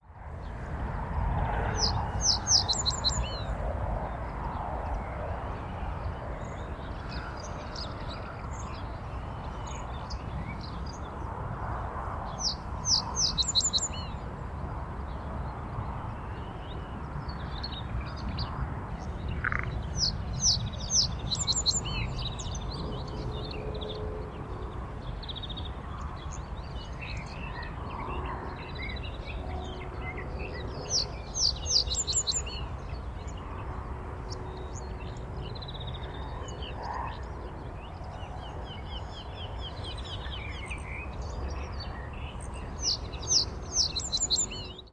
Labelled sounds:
Common Reed Bunting (Emberiza schoeniclus)
- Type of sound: song
- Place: Berlin, Berlin, Germany
- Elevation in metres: 70
- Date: 2010-04-20 00:00